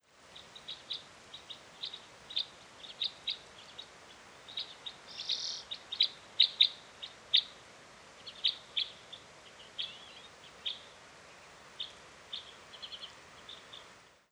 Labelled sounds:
Red Crossbill (Loxia curvirostra)
- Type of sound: flight call
- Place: Degersjön, Umeå Municipality, Västerbottens län, Sweden
- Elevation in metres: 50
- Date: 2022-03-22 10:00